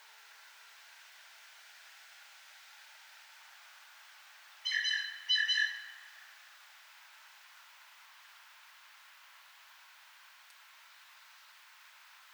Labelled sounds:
Blue Jay (Cyanocitta cristata)
- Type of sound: call